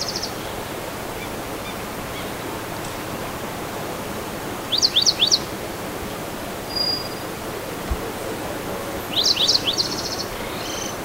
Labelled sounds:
White-browed Wagtail (Motacilla maderaspatensis)
- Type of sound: song